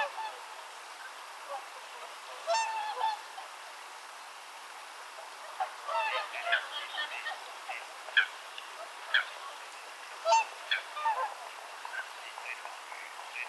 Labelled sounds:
Whooper Swan (Cygnus cygnus)